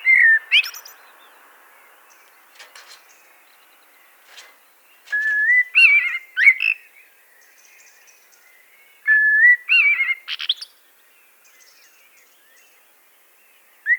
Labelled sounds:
Common Blackbird (Turdus merula)